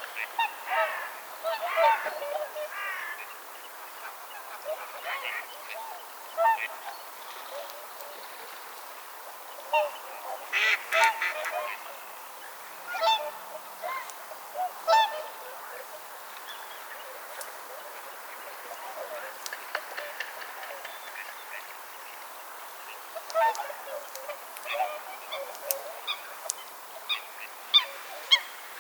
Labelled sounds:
Whooper Swan (Cygnus cygnus)